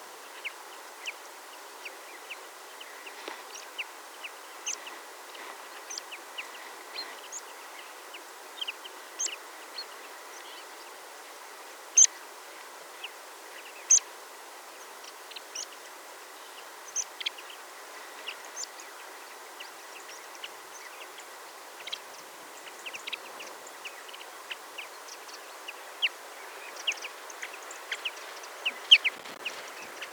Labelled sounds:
Lapland Longspur (Calcarius lapponicus)
- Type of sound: call, flight call
- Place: Ouessant, Finistère, Bretagne, France
- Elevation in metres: 10
- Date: 2017-10-31 13:00